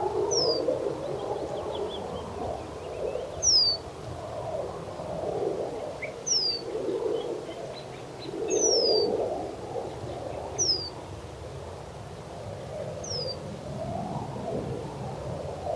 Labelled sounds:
Eurasian Penduline Tit (Remiz pendulinus)
- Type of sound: call